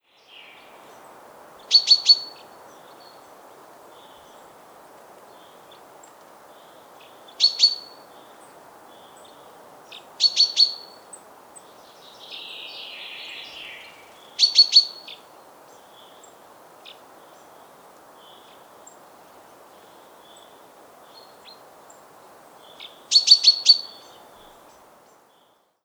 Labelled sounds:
Common Chaffinch (Fringilla coelebs)
- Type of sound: call
- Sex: female
- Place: Kalana, Hiiumaa vald, Hiiu maakond, Estonia
- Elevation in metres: 30
- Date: 2020-05-13 19:00